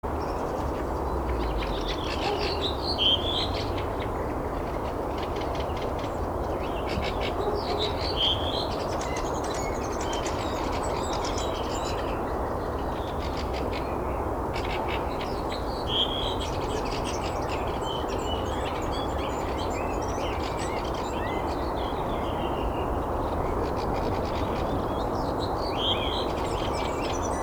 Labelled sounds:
Redwing (Turdus iliacus)
- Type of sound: song
- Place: Cheboksary, Gorod Cheboksary, Chuvashia, Russian Federation
- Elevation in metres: 190
- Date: 2018-05-11 08:00